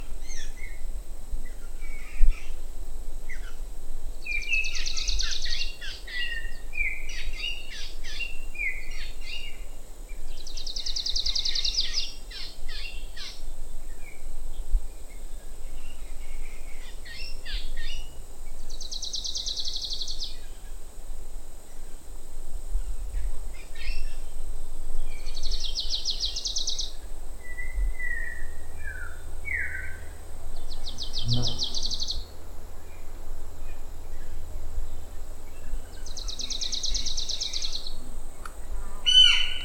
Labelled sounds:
Grace's Warbler (Setophaga graciae)
- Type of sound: song
- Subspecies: remota
- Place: Lagos de Montebello, Chiapas, Mexico
- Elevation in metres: 1600
- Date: 2007-06-15 10:30